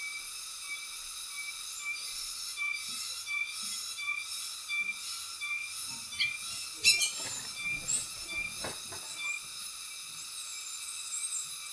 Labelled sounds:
Pygmy Swiftlet (Collocalia troglodytes)
- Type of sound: call